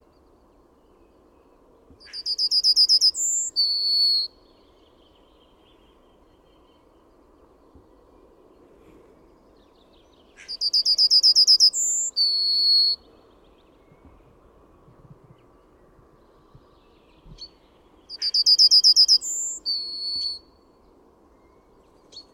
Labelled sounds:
Yellowhammer (Emberiza citrinella)
- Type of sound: song
- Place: Jönköping, Jönköpings län, Sweden
- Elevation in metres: 220
- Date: 2014-03-21 10:00